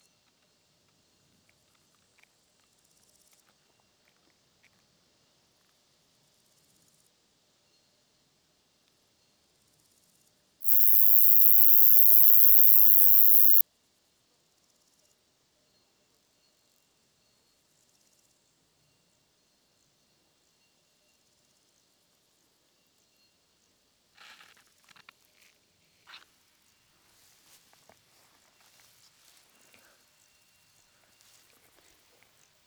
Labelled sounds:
Roesel’s Bush-cricket (Roeseliana roeselii)